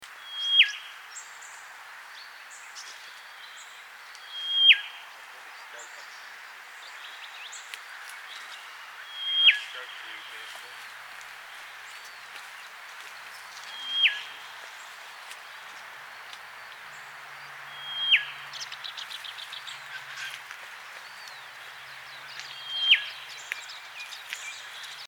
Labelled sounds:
Rufous Whistler (Pachycephala rufiventris)
- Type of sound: call
- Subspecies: rufiventris
- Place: Clunes, Hepburn Shire, Victoria, Australia
- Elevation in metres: 340
- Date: 2015-10-16 11:44